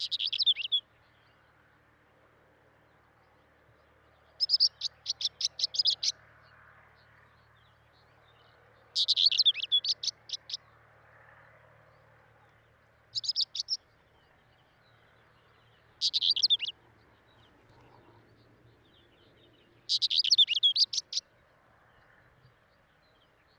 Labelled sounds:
Pied Wheatear (Oenanthe pleschanka)
- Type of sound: song